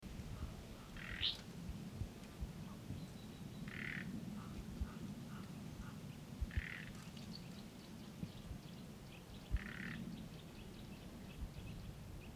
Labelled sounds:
Common Nightingale (Luscinia megarhynchos)
- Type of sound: call
- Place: Sierra de Béjar (near Navalmoral de Béjar), Salamanca, Castile and León, Spain
- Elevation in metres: 800
- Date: 2022-07-25 09:30